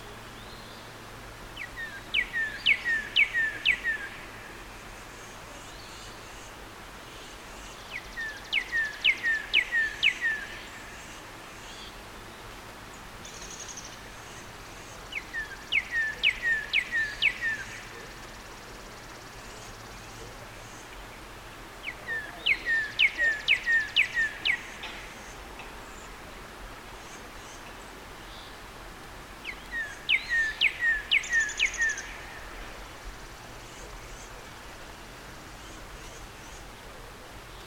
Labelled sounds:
Northern Cardinal (Cardinalis cardinalis)
- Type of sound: song